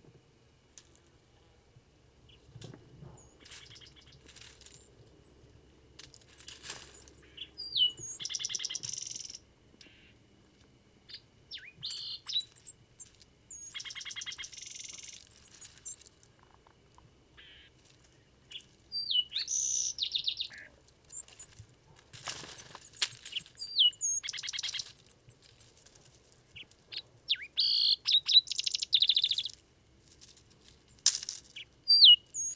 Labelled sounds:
Green-tailed Towhee (Pipilo chlorurus)
- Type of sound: song